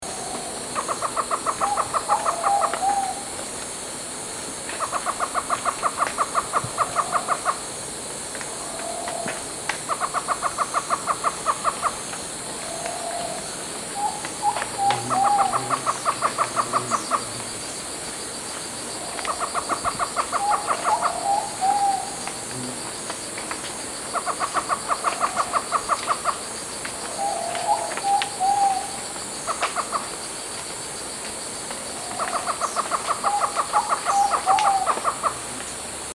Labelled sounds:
Slaty-tailed Trogon (Trogon massena)
- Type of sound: song
- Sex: male
- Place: La Selva, Sarapiqui, Heredia, Costa Rica
- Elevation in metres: 70
- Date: 2019-07-19 07:00